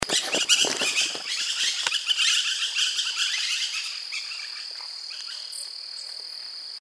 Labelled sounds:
Rose-fronted Parakeet (Pyrrhura roseifrons)
- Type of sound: call
- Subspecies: dilutissima
- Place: Ridge NE of Puerto Ocopa, Junin dept., Peru
- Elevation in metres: 1350
- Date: 2012-06-24 06:45